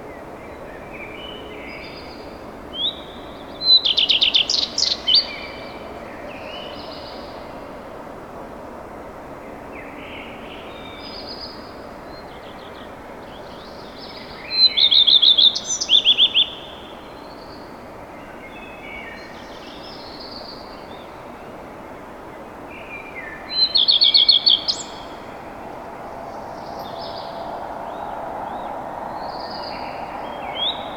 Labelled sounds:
Common Redstart (Phoenicurus phoenicurus)
- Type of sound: song